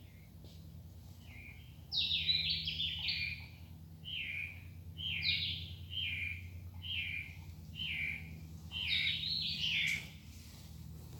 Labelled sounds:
Varied Triller (Lalage leucomela)
- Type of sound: song
- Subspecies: rufiventris
- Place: East Point, Darwin Municipality, Northern Territory, Australia
- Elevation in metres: 20
- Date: 2021-10-10 13:01